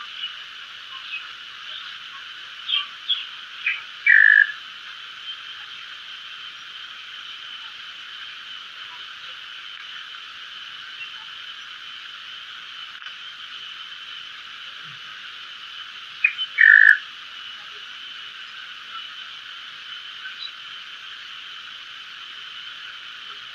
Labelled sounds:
Slaty-headed Tody-Flycatcher (Poecilotriccus sylvia)
- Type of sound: song
- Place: Embalse Cumaripa, Bruzual, Yaracuy, Venezuela
- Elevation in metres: 220
- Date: 2018-11-24 9:30
- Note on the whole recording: La Grabación ha sido editada con Audacity, al final se escucha al fondo Hylophilus flavipes. Grabado en poca distancia del suelo, dentro de second growth